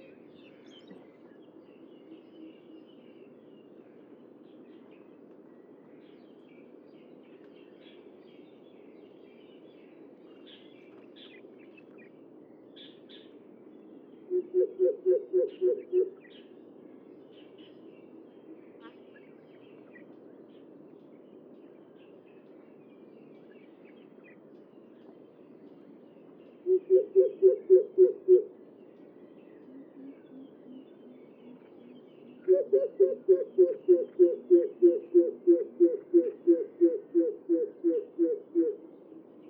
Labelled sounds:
Greater Coucal (Centropus sinensis)